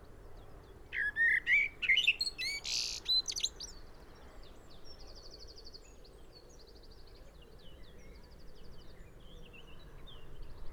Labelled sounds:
Common Blackbird (Turdus merula)
- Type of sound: song